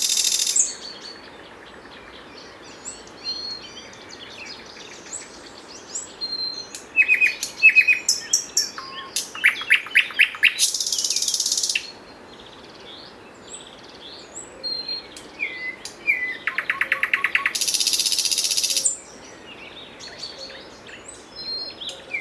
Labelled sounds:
Thrush Nightingale (Luscinia luscinia)
- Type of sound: song